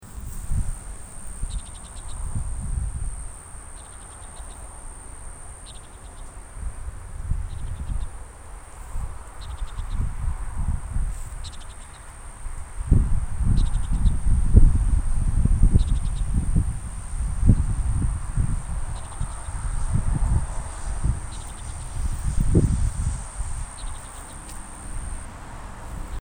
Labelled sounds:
Antillean Nighthawk (Chordeiles gundlachii)
- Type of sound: flight call
- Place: Florida Keys/Marathon International Airport (near Marathon), Monroe County, Florida, United States
- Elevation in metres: 0
- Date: 2018-06-13 20:30
- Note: Parked near airport at sunset and recorded flying bird